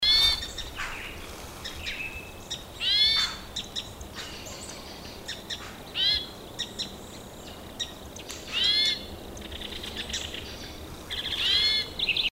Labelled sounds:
Hermit Thrush (Catharus guttatus)
- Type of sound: call
- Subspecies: faxoni
- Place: Seven Islands Wildlife Refuge, Knoxville, Tennessee, United States
- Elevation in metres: 200
- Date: 2011-10-26
- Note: Calling from woods next to the road